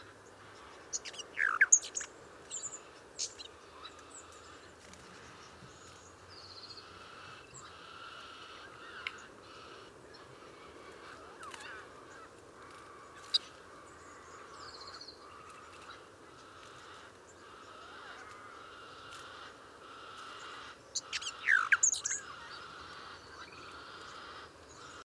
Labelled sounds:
Brown Thornbill (Acanthiza pusilla)
- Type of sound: call